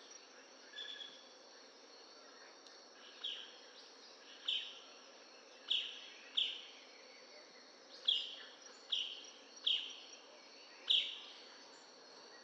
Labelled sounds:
Boat-billed Flycatcher (Megarynchus pitangua)
- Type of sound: dawn song